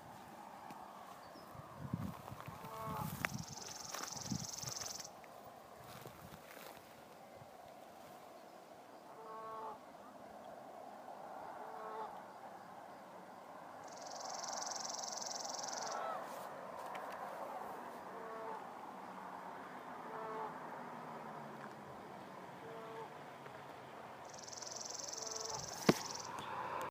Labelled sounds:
Chipping Sparrow (Spizella passerina)
- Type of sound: song